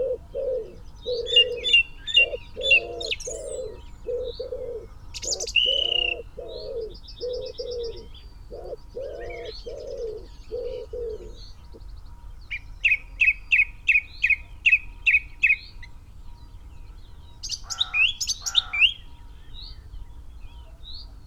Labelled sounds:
Song Thrush (Turdus philomelos)
- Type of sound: song